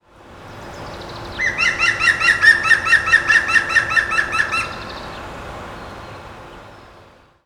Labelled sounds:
European Green Woodpecker (Picus viridis)
- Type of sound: song
- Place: Gothenburg, Göteborg, Västra Götalands län, Sweden
- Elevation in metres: 50
- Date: 2016-03-26 08:55